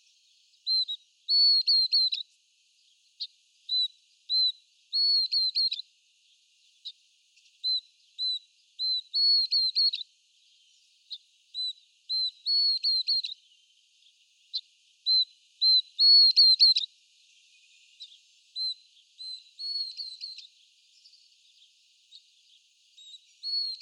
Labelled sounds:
Northern Beardless Tyrannulet (Camptostoma imberbe)
- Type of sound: song